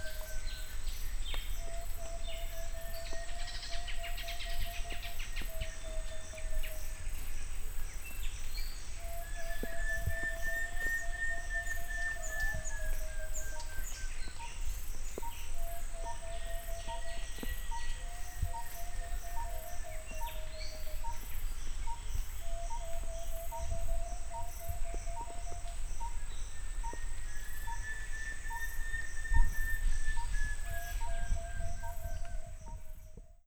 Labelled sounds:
Chocolate-backed Kingfisher (Halcyon badia)
- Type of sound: call